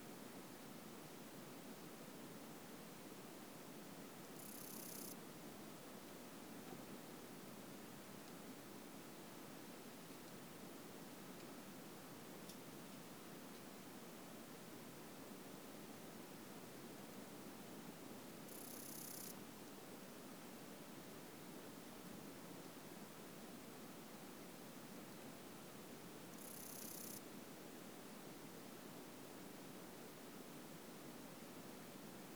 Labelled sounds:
Nahlaksia suphattra
- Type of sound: calling song